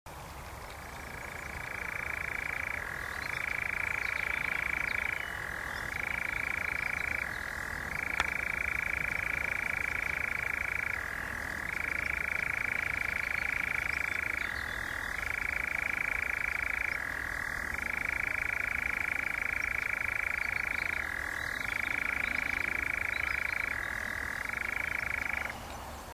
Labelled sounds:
European Nightjar (Caprimulgus europaeus)
- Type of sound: song
- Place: Tessenderlo, Limburg, Flanders, Belgium
- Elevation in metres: 30
- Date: 2014-05-28 22:00